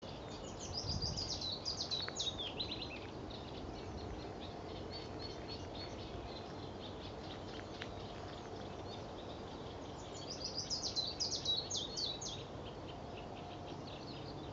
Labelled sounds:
Willow Warbler (Phylloscopus trochilus)
- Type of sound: song
- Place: Braunschweig, Niedersachsen, Germany
- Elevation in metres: 70
- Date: 2018-05-07 08:30